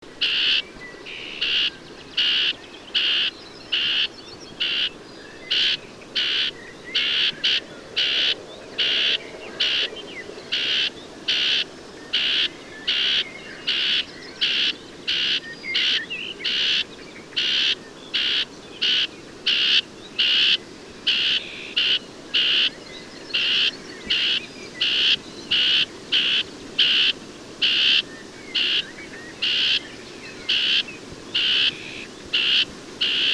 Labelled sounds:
Common Whitethroat (Curruca communis)
- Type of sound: call
- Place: Kerzers FR, Switzerland
- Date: 2007-05-27